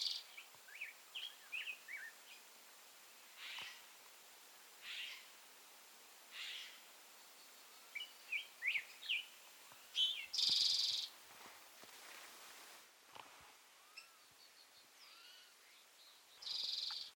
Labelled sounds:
Spotted Towhee (Pipilo maculatus)
- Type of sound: song